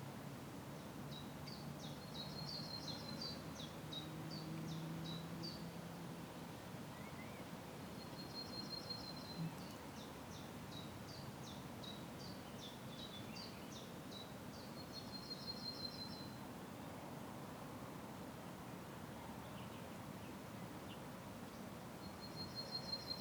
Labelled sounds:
Yellowhammer (Emberiza citrinella)
- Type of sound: song